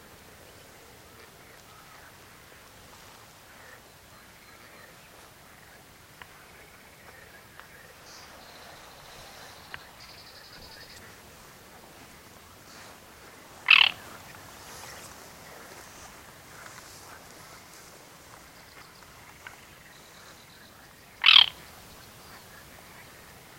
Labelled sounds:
Baillon's Crake (Zapornia pusilla)
- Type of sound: song